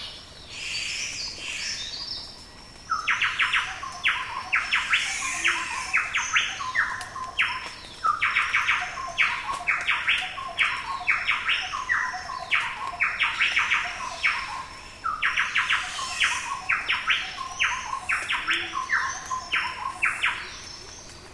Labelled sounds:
Chowchilla (Orthonyx spaldingii)
- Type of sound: song